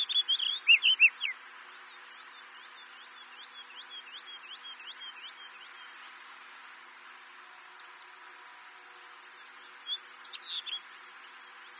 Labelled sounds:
Common Rock Thrush (Monticola saxatilis)
- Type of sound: song